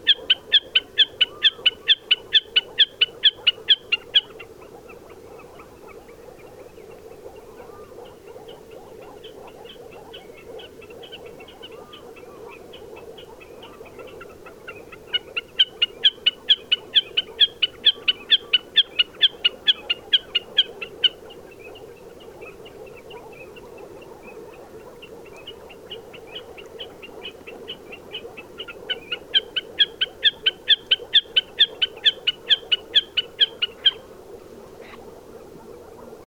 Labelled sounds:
Common Snipe (Gallinago gallinago)
- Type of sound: song